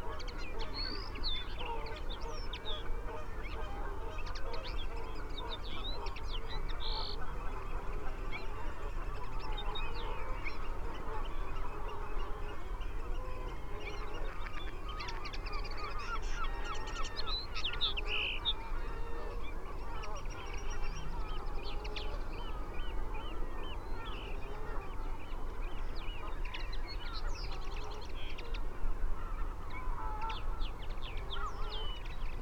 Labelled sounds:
Common Linnet (Linaria cannabina)
- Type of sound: song